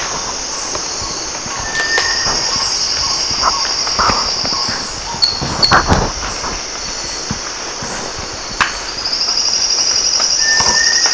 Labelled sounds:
Cinereous Tinamou (Crypturellus cinereus)
- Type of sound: Song
- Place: Sacha Lodge, Rio Napo, Orellana, Ecuador
- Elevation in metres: 250
- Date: 1998-03-04